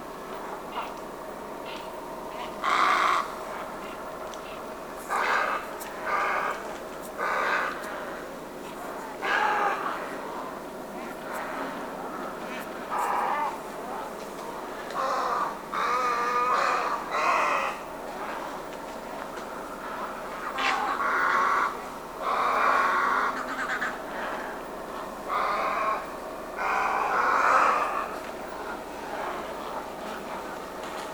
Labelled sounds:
Little Egret (Egretta garzetta)